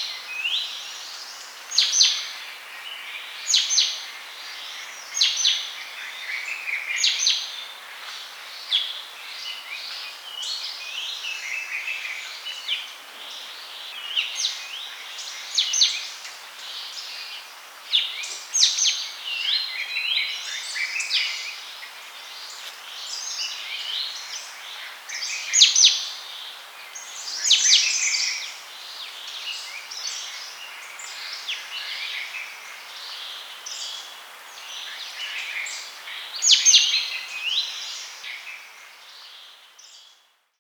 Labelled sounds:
Mountain Bulbul (Ixos mcclellandii)
- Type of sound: call